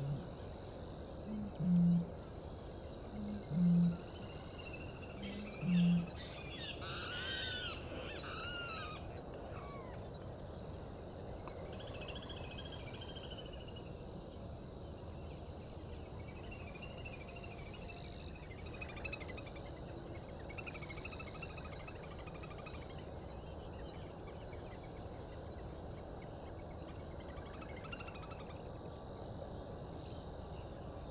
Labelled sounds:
Eurasian Bittern (Botaurus stellaris)
- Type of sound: song